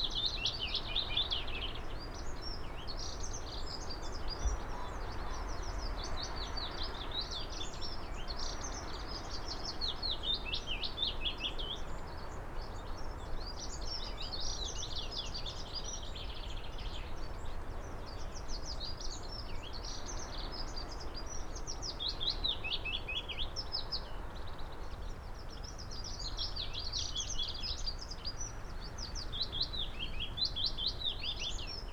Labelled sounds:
Willow Warbler (Phylloscopus trochilus)
- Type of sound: song